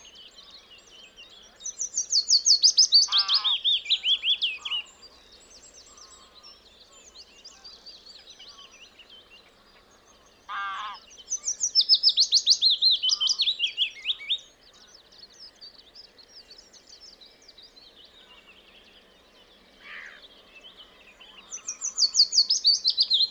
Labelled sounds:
Willow Warbler (Phylloscopus trochilus)
- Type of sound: song